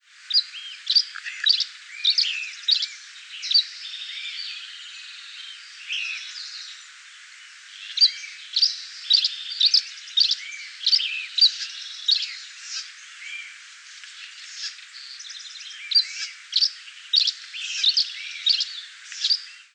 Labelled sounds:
Patagonian Sierra Finch (Phrygilus patagonicus)
- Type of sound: song
- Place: Roblería - Horcón Quemado - Altos de Cantillana, Chile
- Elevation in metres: 1200
- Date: 2015-12-20 9:30